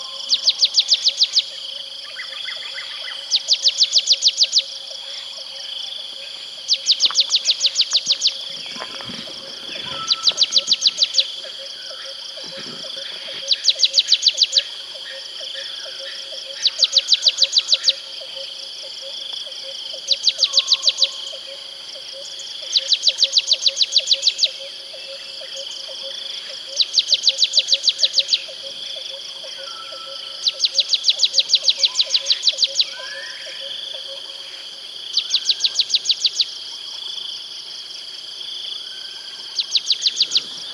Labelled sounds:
Rufescent Prinia (Prinia rufescens)
- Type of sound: song
- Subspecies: extrema
- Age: adult
- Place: Taman Negara, Sungai Relau, Merapoh, Pahang, Malaysia
- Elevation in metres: 180
- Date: 2023-06-16 07:00
- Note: Singing from atop a reed